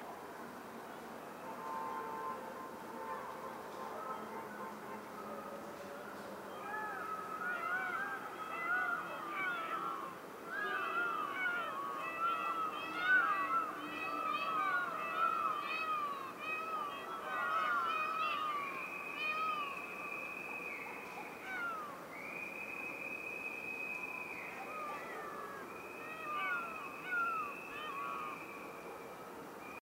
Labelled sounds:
Indian Peafowl (Pavo cristatus)
- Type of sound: song